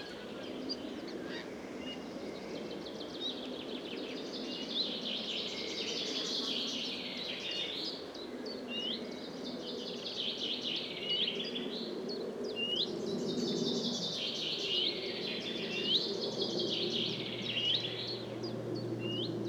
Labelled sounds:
Willow Warbler (Phylloscopus trochilus)